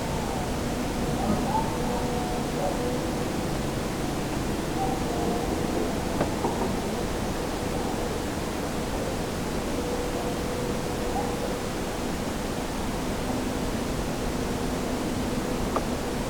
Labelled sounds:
Ural Owl (Strix uralensis)
- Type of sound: song